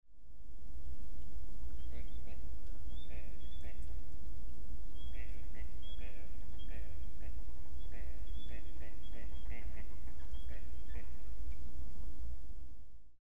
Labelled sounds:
Gadwall (Mareca strepera)
- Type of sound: call
- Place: Akcja Siemianowka Bird Ringing Station (near Siemianowka), Podlaskie Voivodeship, Poland
- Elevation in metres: 150
- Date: 2021-09-27 22:00